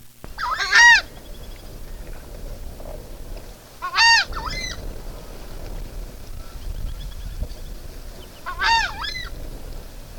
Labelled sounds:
Southern Screamer (Chauna torquata)
- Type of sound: Calls, duet
- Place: Pousada o Pantaneiro, Transpantaneira Hwy., Mato Grosso, Brazil
- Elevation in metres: 110
- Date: 1993-11-17